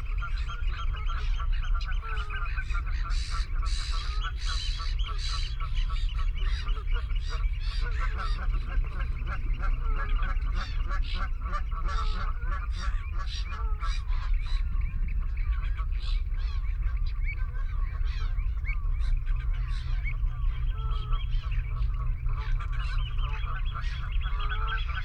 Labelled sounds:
Black-headed Gull (Chroicocephalus ridibundus)
- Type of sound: call